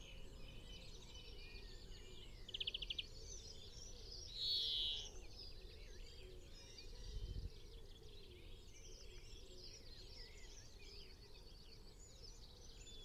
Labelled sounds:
European Greenfinch (Chloris chloris)
- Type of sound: call, song
- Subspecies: harrisoni
- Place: Ryedale District (near Helperthorpe), North Yorkshire, England, United Kingdom
- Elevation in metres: 80
- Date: 2023-04-17 06:07